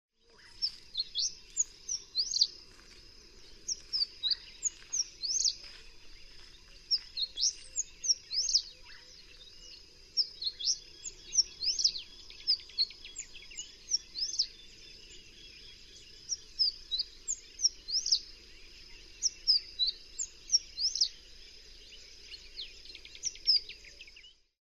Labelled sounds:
Short-winged Cisticola (Cisticola brachypterus)
- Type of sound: song
- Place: Queen Elizabeth National Park, Uganda
- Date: 2022-06-24 07:00